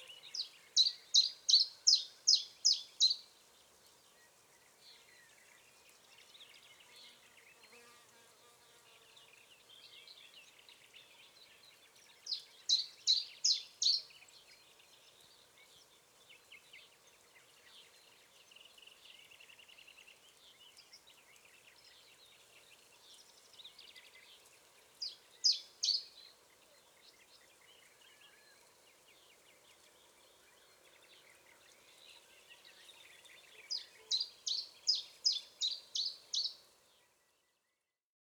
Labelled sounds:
Common Chiffchaff (Phylloscopus collybita)
- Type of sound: song